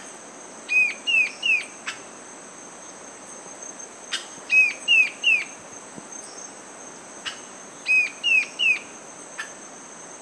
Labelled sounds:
Peruvian Warbling Antbird (Hypocnemis peruviana)
- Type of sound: call